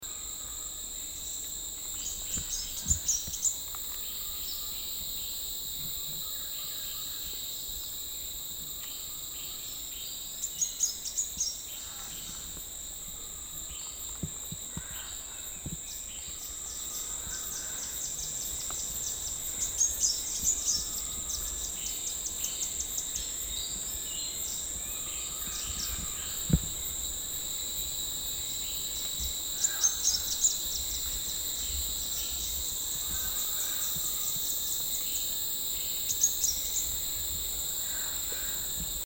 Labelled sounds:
Crimson Sunbird (Aethopyga siparaja)
- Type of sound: call
- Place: Kinabatangan District (near Kinabatangan), Bahagian Sandakan, Sabah, Malaysia
- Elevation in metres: 20
- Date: 2022-05-24 07:30